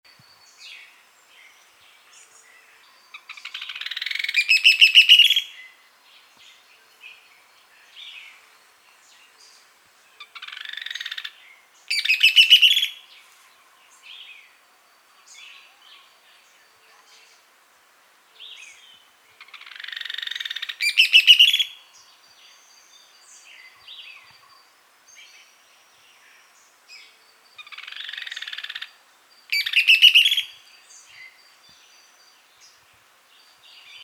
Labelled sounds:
Loggerhead Kingbird (Tyrannus caudifasciatus)
- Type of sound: song
- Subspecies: caudifasciatus
- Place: Soplillar, Matanzas, Cuba
- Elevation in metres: 10
- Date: 2015-04-11